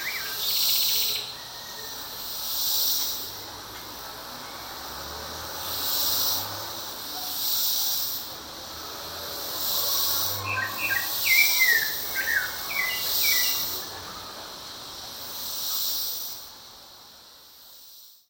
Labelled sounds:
Clay-colored Thrush (Turdus grayi)
- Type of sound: song